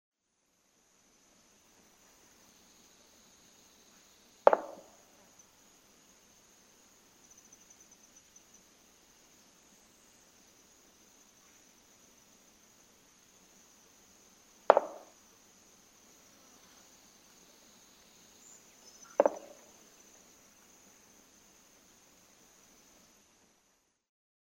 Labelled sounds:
Robust Woodpecker (Campephilus robustus)
- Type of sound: drumming
- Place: Yacutinga Lodge, Andresito, Misiones, Argentina